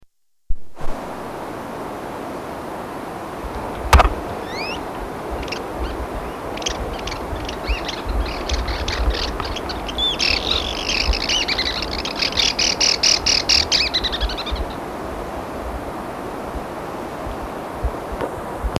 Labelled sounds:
Ash-breasted Tit-Tyrant (Anairetes alpinus)
- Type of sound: song
- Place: Mantanay, Cusco, Peru
- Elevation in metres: 4180
- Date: 2003-07-12 09:35
- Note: Two pairs interacting